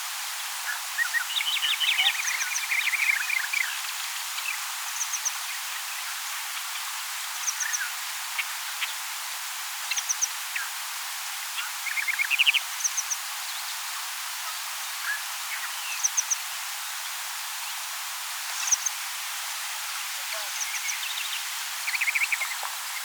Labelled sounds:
Lesser Swamp Warbler (Acrocephalus gracilirostris)
- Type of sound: song
- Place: Kilombero river (sailing on the river), near Ifakara bridge, Ulanga, Morogoro Region, Tanzania
- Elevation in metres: 245
- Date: 2019-07-25 10:30
- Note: Volume increase and high pass applied using Audacity. Also, have cut away voices